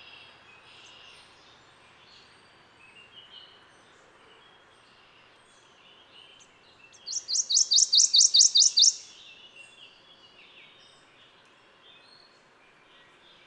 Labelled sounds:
Prothonotary Warbler (Protonotaria citrea)